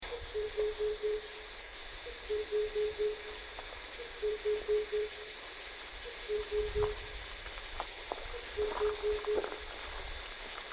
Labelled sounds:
Himalayan Cuckoo (Cuculus saturatus)
- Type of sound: call
- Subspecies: nipalensis
- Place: pangot uttarakhand, India
- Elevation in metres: 2200
- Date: 2016-04-05 13:30